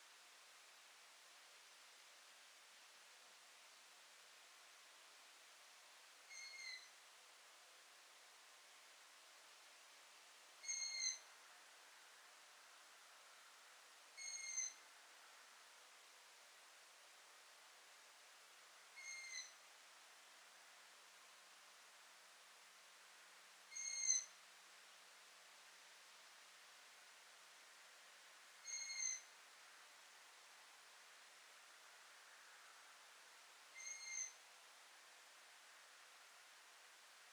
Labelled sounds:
Long-eared Owl (Asio otus)
- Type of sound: call